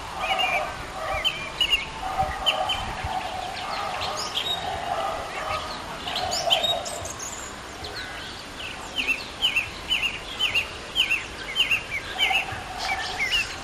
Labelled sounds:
Song Thrush (Turdus philomelos)
- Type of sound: song